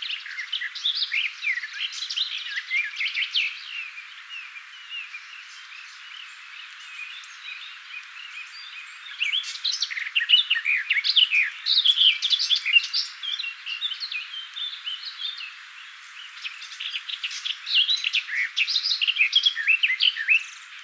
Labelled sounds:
Garden Warbler (Sylvia borin)
- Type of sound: song